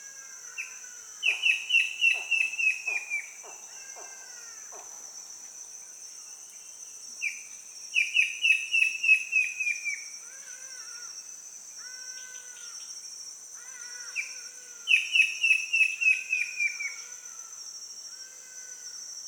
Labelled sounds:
Blue-breasted Kingfisher (Halcyon malimbica)
- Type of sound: call